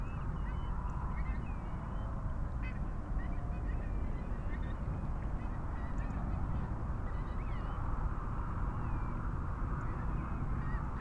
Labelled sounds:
Pink-footed Goose (Anser brachyrhynchus)
- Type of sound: call, flight call
- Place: Budle Bay, Northumberland, England, United Kingdom
- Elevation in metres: 0
- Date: 2023-11-06 16:55